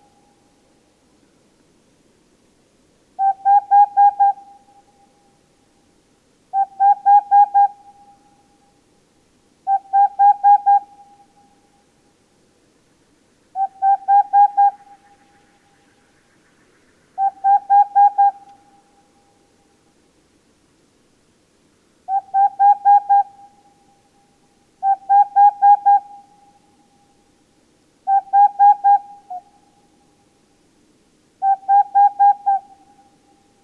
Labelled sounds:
Boreal Owl (Aegolius funereus)
- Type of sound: song